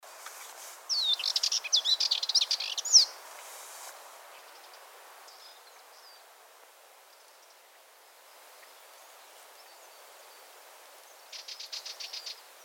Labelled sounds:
Sardinian Warbler (Curruca melanocephala)
- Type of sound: call, song
- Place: Pla de Mallorca (near Santa Margalida), Illes Balears, Illes Balears, Spain
- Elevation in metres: 30
- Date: 2016-04-24 08:00